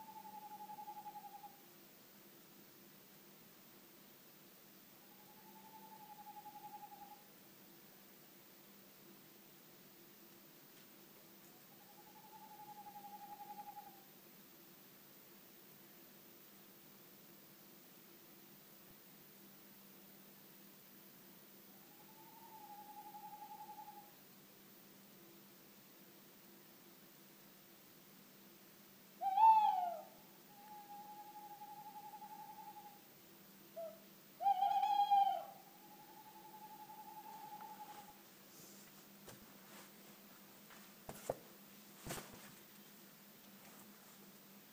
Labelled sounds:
Tawny Owl (Strix aluco)